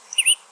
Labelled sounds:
Spotted Redshank (Tringa erythropus)
- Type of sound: flight call
- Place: Telpost Brobbelbies Zuid (Najaar) (near Uden), Uden, Noord-Brabant, Netherlands
- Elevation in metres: 20
- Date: 2021-08-17 06:14